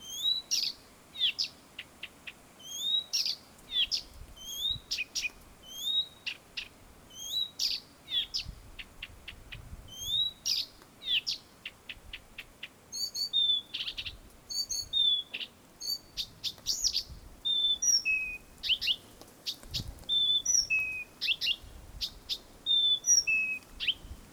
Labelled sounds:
Blyth's Reed Warbler (Acrocephalus dumetorum)
- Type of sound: song